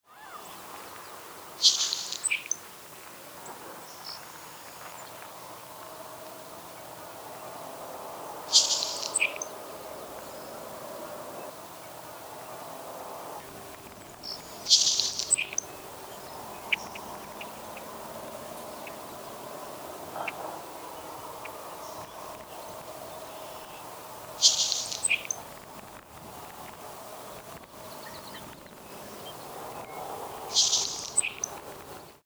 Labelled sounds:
Nelson's Sparrow (Ammospiza nelsoni)
- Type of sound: song
- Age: adult
- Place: Ile-aux-Grues, Montmagny, Québec, Canada
- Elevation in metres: 0
- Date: 2019-06-25 06:51